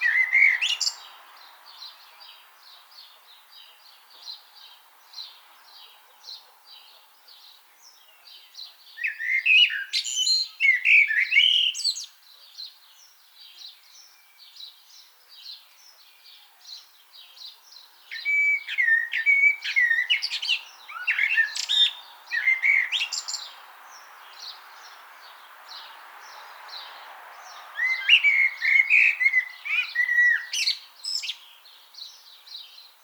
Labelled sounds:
Common Blackbird (Turdus merula)
- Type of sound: song